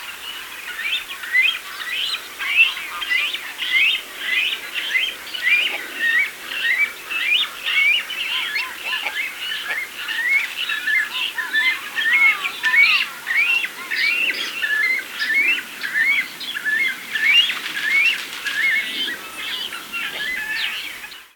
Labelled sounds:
Great Cormorant (Phalacrocorax carbo)
- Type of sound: begging call, call
- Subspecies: novaehollandiae
- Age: juvenile
- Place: Centennial Park, New South Wales, Australia
- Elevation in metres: 40
- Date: 2017-07-29 09:00
- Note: Two juveniles begging with one or two adult calls